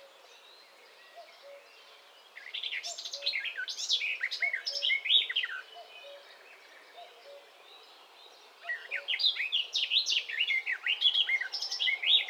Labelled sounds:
Garden Warbler (Sylvia borin)
- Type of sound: song